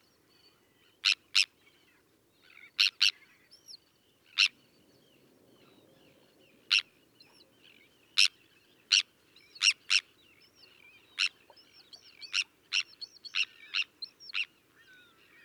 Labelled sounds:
Sandwich Tern (Thalasseus sandvicensis)
- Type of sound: call
- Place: Hyllekrog, Denmark
- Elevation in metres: 0
- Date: 2010-08-17 18:31